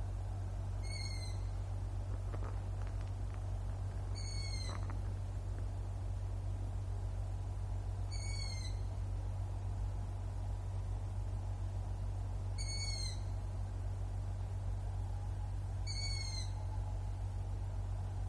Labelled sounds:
Long-eared Owl (Asio otus)
- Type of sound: begging call